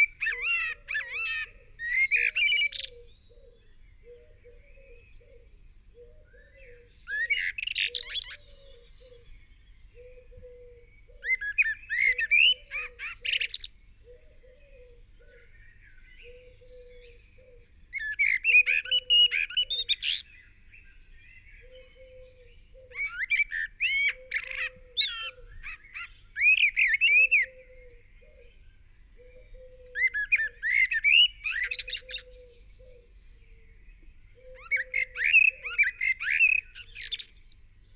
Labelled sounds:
Common Blackbird (Turdus merula)
- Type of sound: song